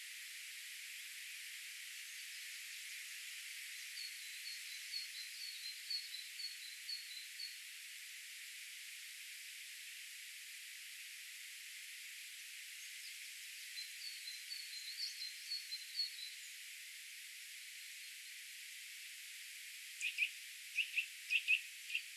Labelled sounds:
Eurasian Nuthatch (Sitta europaea)